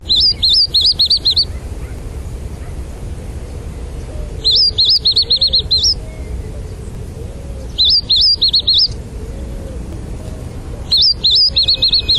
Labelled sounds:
Masked Gnatcatcher (Polioptila dumicola)
- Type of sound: song
- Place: Puente San Antonio, Uruguay
- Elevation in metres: 10
- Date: 2011-08-30 10:00